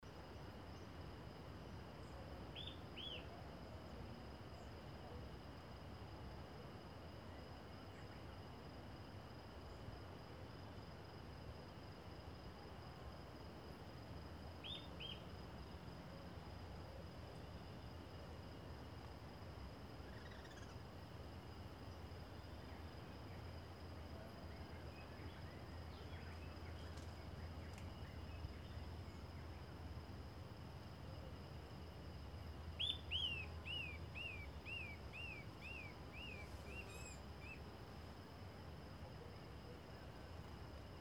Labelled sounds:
Pale-edged Flycatcher (Myiarchus cephalotes)
- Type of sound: song
- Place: Clarita Botero, Ibagué, Tolima, Colombia
- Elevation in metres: 1600
- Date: 2013-06-09 08:10